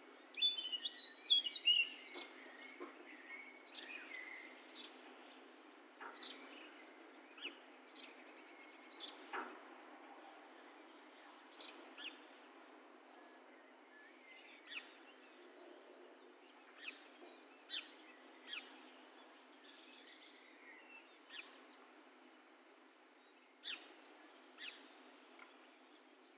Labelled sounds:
House Sparrow (Passer domesticus)